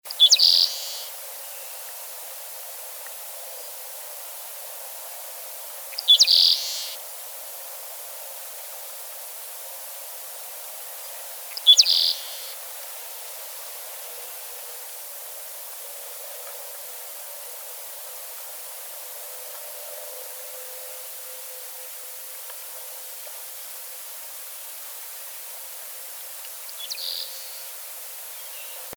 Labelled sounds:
Seaside Sparrow (Ammospiza maritima)
- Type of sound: song
- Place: Jakes Landing Road, Cape May County, NJ, United States
- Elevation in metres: 0
- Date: 1997-05-23 18:30
- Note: Natural song from a bird singing from about 1/2m up in fairly tall Spartina near tidal channel